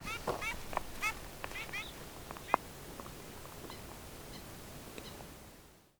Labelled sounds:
Trumpeter Finch (Bucanetes githagineus)
- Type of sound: flight call
- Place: Metlaoui, Gafsa, Tunisia
- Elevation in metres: 240
- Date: 2016-02-10 08:45